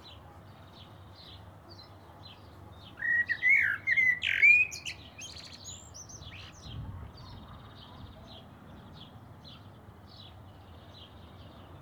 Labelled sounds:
Common Blackbird (Turdus merula)
- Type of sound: song